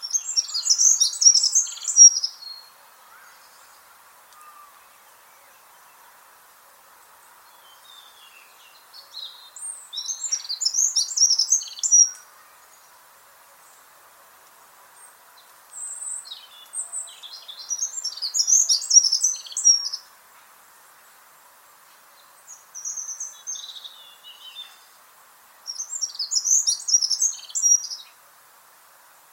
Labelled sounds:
Dunnock (Prunella modularis)
- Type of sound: song